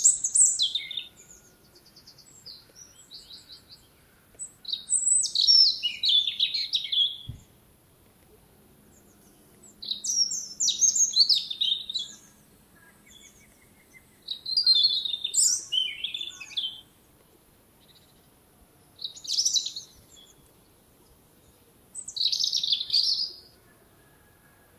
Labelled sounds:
European Robin (Erithacus rubecula)
- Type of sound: song